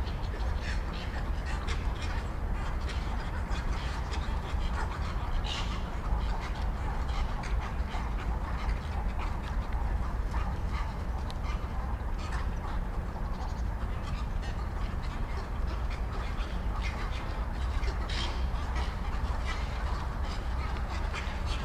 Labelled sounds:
Western Cattle Egret (Bubulcus ibis)
- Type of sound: call